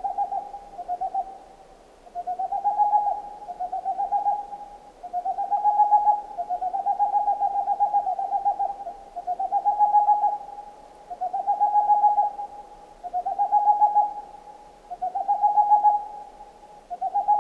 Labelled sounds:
Boreal Owl (Aegolius funereus)